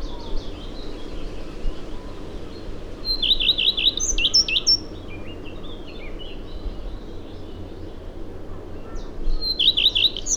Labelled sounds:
Common Redstart (Phoenicurus phoenicurus)
- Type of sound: song